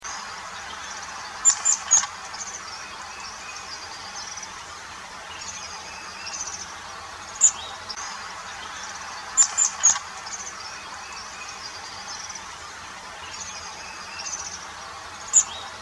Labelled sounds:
Meadow Pipit (Anthus pratensis)
- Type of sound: call
- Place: Vallès Oriental (near Llissá de Munt), Barcelona, Cataluña, Spain
- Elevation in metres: 110
- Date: 2020-03-01 09:00